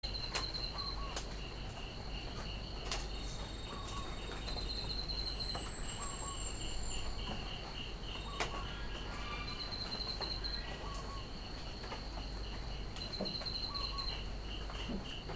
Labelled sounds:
Zebra Dove (Geopelia striata)
- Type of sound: call
- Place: Tambon Mae Win, Amphoe Mae Wang, Chang Wat Chiang Mai, Thailand
- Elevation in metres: 480
- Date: 2018-11-01 07:30